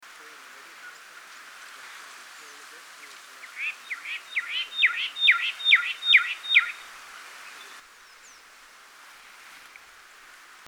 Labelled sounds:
Gilbert's Whistler (Pachycephala inornata)
- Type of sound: song
- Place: Gluepot nr Taylorville Station, South Australia, Australia
- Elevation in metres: 70
- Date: 2015-10-22 09:05